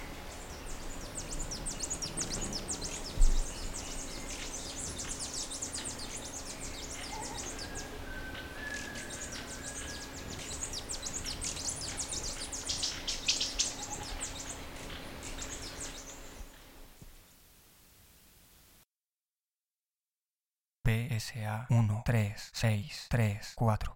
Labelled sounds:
Tyrian Metaltail (Metallura tyrianthina)
- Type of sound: call, song
- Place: La Colorada, Arcabuco, Boyacá, Colombia
- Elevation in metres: 2720